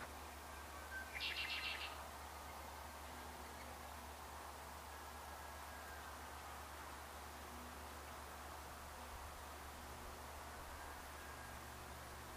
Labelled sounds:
Red-winged Blackbird (Agelaius phoeniceus)